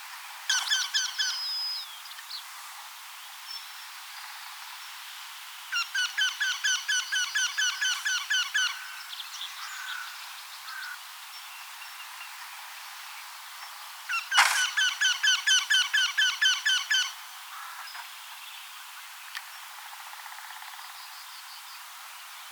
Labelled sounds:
Eurasian Wryneck (Jynx torquilla)
- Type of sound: song
- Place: Selengisk, 4.5km west at River bend along road M55, towards Ulan-Ude, Russian Federation
- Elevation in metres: 470
- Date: 2018-06-03 05:59
- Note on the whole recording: Volume increase and high pass using Audacity. Also, cut away species